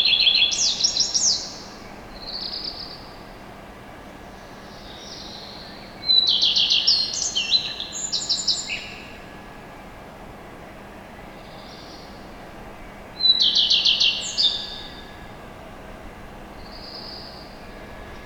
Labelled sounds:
Common Redstart (Phoenicurus phoenicurus)
- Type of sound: song